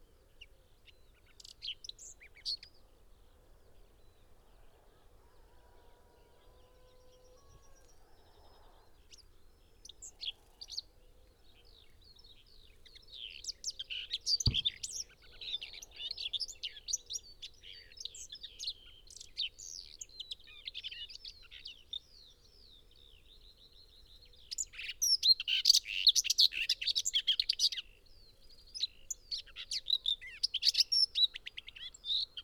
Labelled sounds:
Common Whitethroat (Curruca communis)
- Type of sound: song